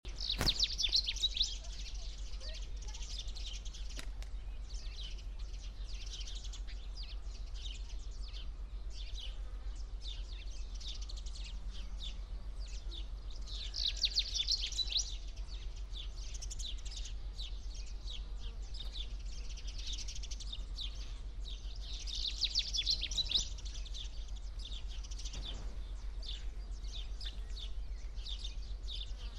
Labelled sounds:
House Bunting (Emberiza sahari)
- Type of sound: song
- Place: Oued Massa, Morocco
- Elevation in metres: 20
- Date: 2017-03-15 10:00